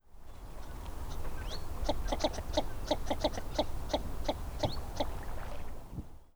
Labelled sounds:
Northern Shoveler (Spatula clypeata)
- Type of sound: call
- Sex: male
- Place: Campo de San Juan (near Alcázar de San Juan), Ciudad Real, Castilla-La Mancha, Spain
- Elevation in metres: 650
- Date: 2024-01-21 10:00